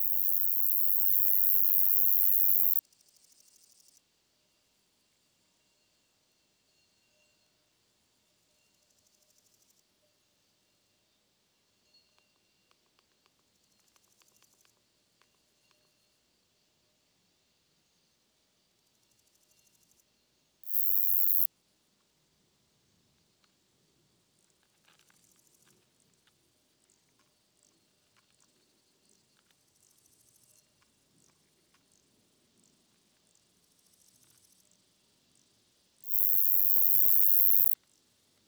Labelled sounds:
Roesel’s Bush-cricket (Roeseliana roeselii)
- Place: Sarcenas, Isère, Rhône-Alpes, France
- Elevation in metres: 1100
- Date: 2016-07-24 10:00